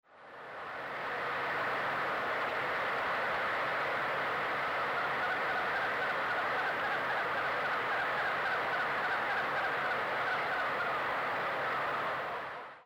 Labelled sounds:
Ash-throated Crake (Mustelirallus albicollis)
- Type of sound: song
- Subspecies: albicollis
- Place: Laguna Ibera (alrededores del piedraplen en centro de visitantes), Colonia Pellegrini, Corrientes, Argentina
- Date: 1991-03-27